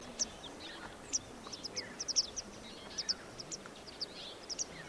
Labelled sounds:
Grey Wagtail (Motacilla cinerea)
- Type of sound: call, nocturnal flight call
- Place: Bayandalai, Ömnögovi, Mongolia
- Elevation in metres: 2100
- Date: 2017-05-22 09:00